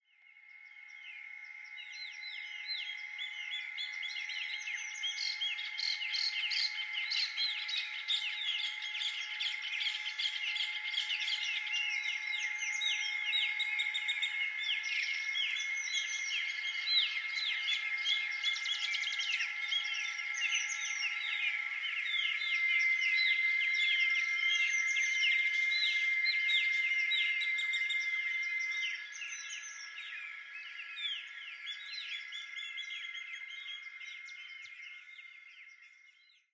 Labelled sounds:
Chopi Blackbird (Gnorimopsar chopi)
- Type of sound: song
- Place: Pousada do Parque, Chapada dos Guimares, Mato Grosso, Brazil
- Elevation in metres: 700
- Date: 2019-09-29 05:00